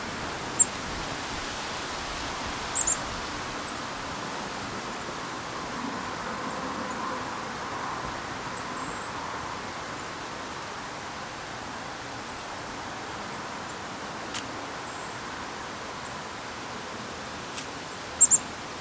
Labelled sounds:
Black-capped Chickadee (Poecile atricapillus)
- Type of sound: call, psip
- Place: Julian L. Capik Nature Preserve (near Sayreville), Middlesex County, New Jersey, United States
- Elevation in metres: 10
- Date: 2020-12-26 08:00